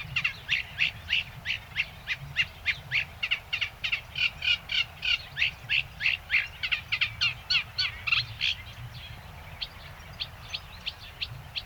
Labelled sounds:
Eurasian Reed Warbler (Acrocephalus scirpaceus)
- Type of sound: song